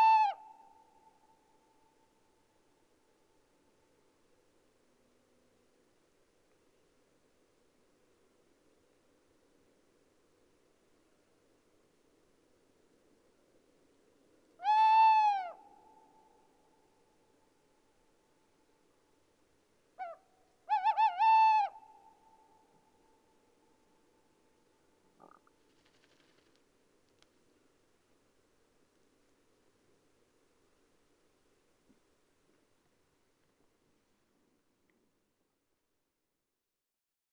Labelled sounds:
Tawny Owl (Strix aluco)
- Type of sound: song